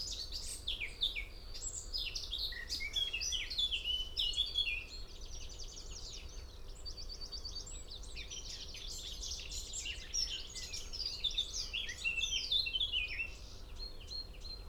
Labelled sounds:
Eurasian Blackcap (Sylvia atricapilla)
- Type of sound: song